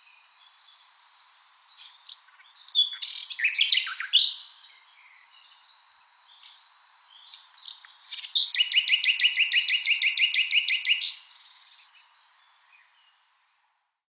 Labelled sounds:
Common Nightingale (Luscinia megarhynchos)
- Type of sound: song